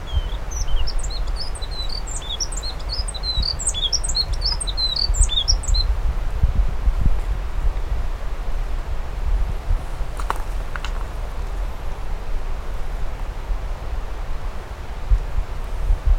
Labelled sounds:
Timberline Wren (Thryorchilus browni)
- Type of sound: song
- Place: Chirripó National Park, Perez Zeledon, San Jose, Costa Rica
- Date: 2009-07-22